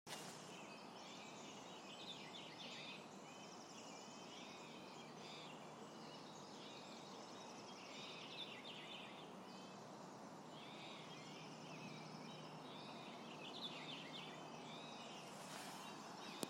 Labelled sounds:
Purple Finch (Haemorhous purpureus)
- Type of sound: song
- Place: Sehome Hill Arboretum (near Bellingham), Whatcom County, Washington, United States
- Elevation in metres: 400
- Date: 2019-04-21 06:00
- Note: Trying again to identify this bird with a different clip. Bird heard high in canopy but not seen right at sunrise in coastal Pacific Northwest forest in Bellingham, WA. I've heard suggestions of Warbling Vireo and Purple Finch. The song sounds good for Warbling Vireo except at the end, where it trails off in a different way. It doesn't sound right for Purple Finch; it's too short and too terse; it doesn't carry the right melody. I heard Purple Finches this morning as well